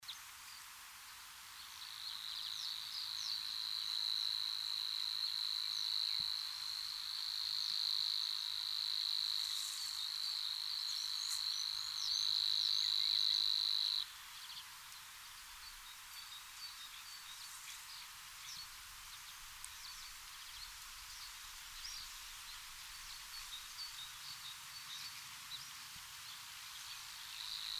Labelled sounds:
Savi's Warbler (Locustella luscinioides)
- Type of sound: song
- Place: Ammersee-Ammer River mouth trails, Oberbayern, Bayern, Germany
- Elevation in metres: 550
- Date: 2017-05-13 12:00